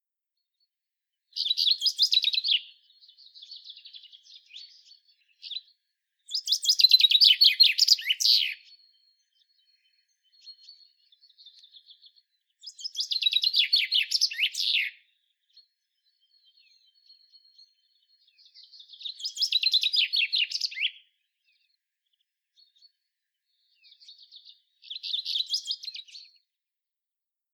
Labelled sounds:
Common Chaffinch (Fringilla coelebs)
- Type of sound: song
- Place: Essen-Werden, Ruhrgebiet, Nordrhein-Westfalen, Germany
- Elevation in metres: 90
- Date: 2015-02-17 12:46